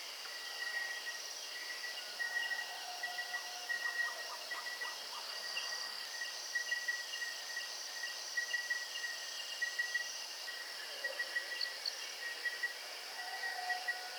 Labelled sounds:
Bates's Nightjar (Caprimulgus batesi)
- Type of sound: song